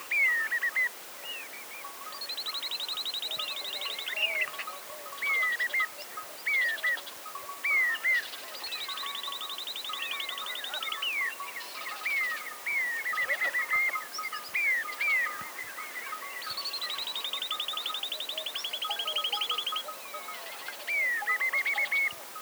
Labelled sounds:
Common Babbler (Argya caudata)
- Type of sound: song
- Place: Kachchh (near Luna), Gujarat, India
- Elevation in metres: 0
- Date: 2012-02-20 08:00